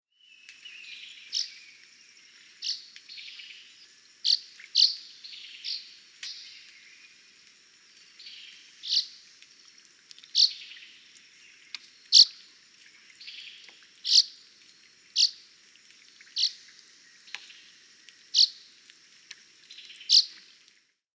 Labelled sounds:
Mangrove Swallow (Tachycineta albilinea)
- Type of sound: call
- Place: Tarcoles mangroves, Puntarenas, Costa Rica
- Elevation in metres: 0
- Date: 2010-03-23 16:45
- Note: (Background: Summer Tanager)